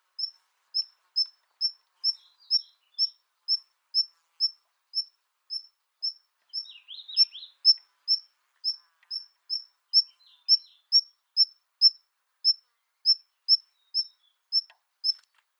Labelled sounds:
Rufous-gorgeted Flycatcher (Ficedula strophiata)
- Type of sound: alarm call
- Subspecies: strophiata
- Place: Shengtang Shan, Dayaoshan Scenic Area, Guangxi, China
- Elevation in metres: 1850
- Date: 2002-05-17 12:00
- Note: Approximate location. Evergreen broadleaf woodland with dense understorey. Normalised, 24dB HP filt at 1kHz